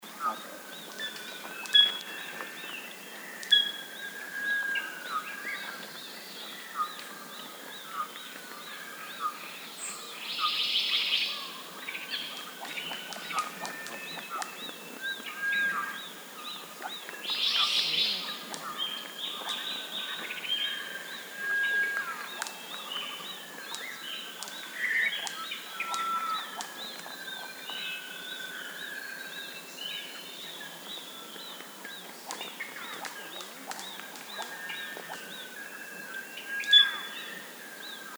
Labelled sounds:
Chestnut Wattle-eye (Platysteira castanea)
- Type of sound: call, song
- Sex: male
- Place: Budongo Forest, Uganda
- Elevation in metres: 1100
- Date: 2015-03-13 08:11
- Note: Two (three?) individuals vocalizing. Habitat: secondary evergreen forest